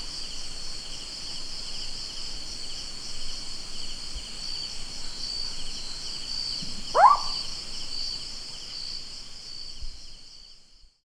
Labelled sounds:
Sunda Scops Owl (Otus lempiji)
- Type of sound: song